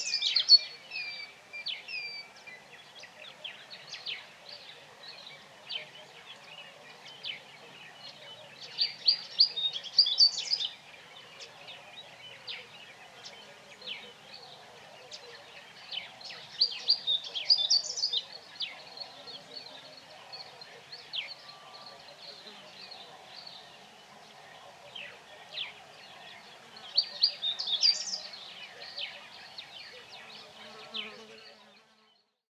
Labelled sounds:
White-bellied Sunbird (Cinnyris talatala)
- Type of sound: song